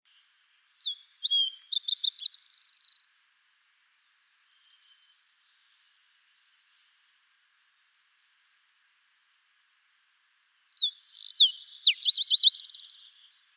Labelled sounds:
Green-tailed Towhee (Pipilo chlorurus)
- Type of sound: song
- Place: Kingston Canyon, Toiyabe Range, Nevada, United States
- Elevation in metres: 2100
- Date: 2018-06-06 10:11